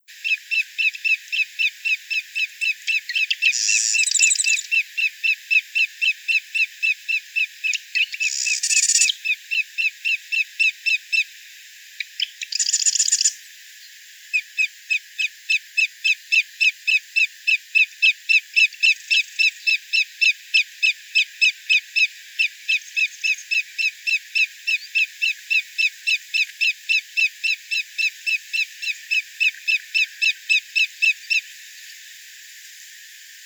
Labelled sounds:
Greater Yellowlegs (Tringa melanoleuca)
- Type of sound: call
- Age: adult
- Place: Coquille, Coos County, Oregon, United States
- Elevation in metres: 0
- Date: 2021-04-23 11:27
- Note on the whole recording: Recorded with Samsung S20 using Rec Forge II app. Cropped, amplified and background sounds filtered using Raven Lite and Audacity